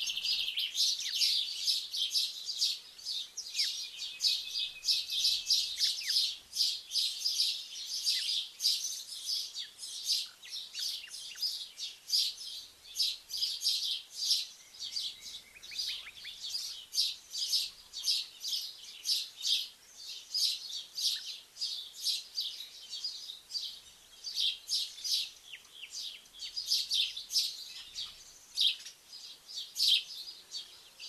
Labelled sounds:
House Sparrow (Passer domesticus)